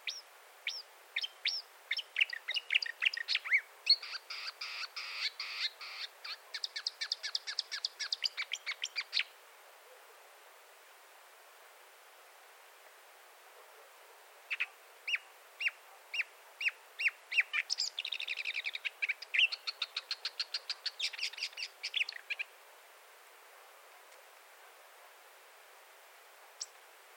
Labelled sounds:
Marsh Warbler (Acrocephalus palustris)
- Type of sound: song